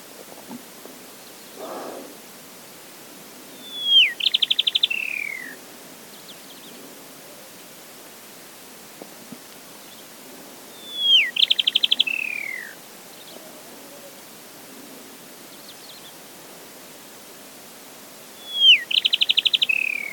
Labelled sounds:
African Rock Pipit (Anthus crenatus)
- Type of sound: song